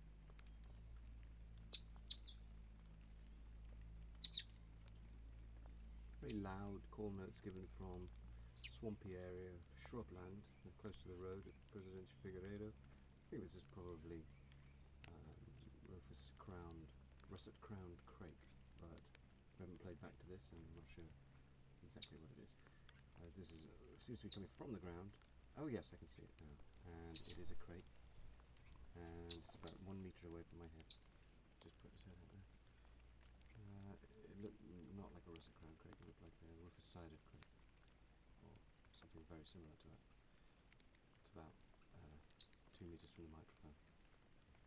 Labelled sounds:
Rufous-sided Crake (Laterallus melanophaius)
- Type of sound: song